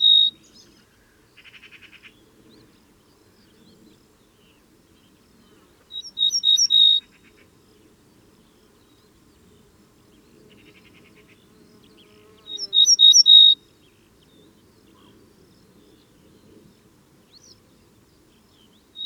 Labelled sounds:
Ortolan Bunting (Emberiza hortulana)
- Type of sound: song